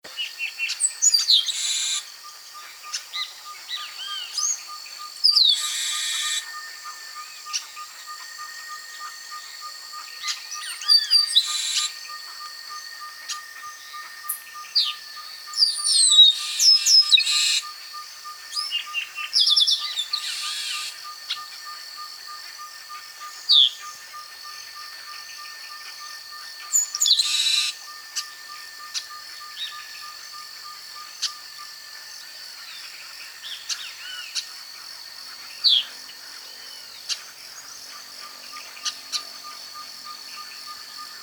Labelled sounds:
Chestnut-capped Blackbird (Chrysomus ruficapillus)
- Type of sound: call, song
- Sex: male
- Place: Reserva Ecológica de Guapi Açu (REGUA), RJ, Brazil
- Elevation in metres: 30
- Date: 2017-10-03 17:00
- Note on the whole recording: Multiple males hopping around in marsh vegetation about 20ft away, both songs and chip calls